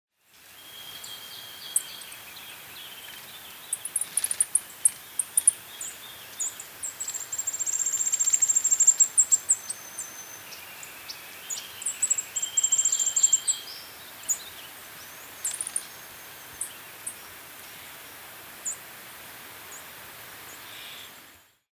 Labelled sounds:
Chipping Sparrow (Spizella passerina)
- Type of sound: call
- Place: Grand Teton National Park, Lupine Meadows Trail, Teton County, Wyoming, United States
- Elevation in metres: 2100
- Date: 2015-06-02 11:11
- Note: mated I think during twittering, fluttered wings during twittering calls